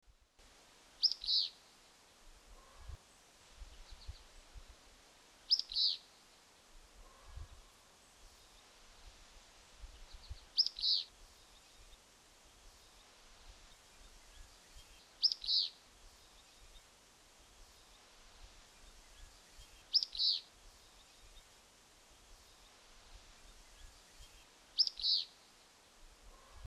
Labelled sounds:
Willow Flycatcher (Empidonax traillii)
- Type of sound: song
- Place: Brattleboro, VT, United States
- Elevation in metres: 193
- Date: 2010-06-23 15:53